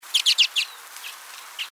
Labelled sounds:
Arctic Redpoll (Acanthis hornemanni)
- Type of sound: call
- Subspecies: exilipes
- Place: Vistula River, Warsaw, Poland
- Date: 2009-11-29 9:40
- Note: male chattering call, feeding on seeds of Nettle it is less vocal than common redpoll and good quality is hard to get but I hope will help for comparison and recognizing